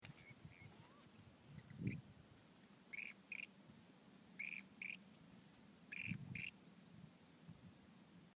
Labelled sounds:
Western Grebe (Aechmophorus occidentalis)
- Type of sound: call
- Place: Portola, Plumas County, California, United States
- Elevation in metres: 1800
- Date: 2015-06-27 13:00
- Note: This bird was part of a pair associated with a small breeding colony on Lake Davis, CA. Some of the birds were engaged in various aggressive interactions involving nest defense but I think this was just a typical call. The bird was about 25-30m away